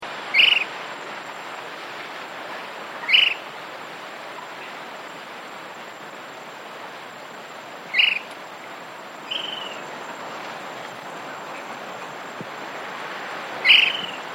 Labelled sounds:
Short-crested Flycatcher (Myiarchus ferox)
- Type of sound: call
- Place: General location in Beni department, Beni, Bolivia
- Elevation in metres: 125
- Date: 1998-06-18 9:38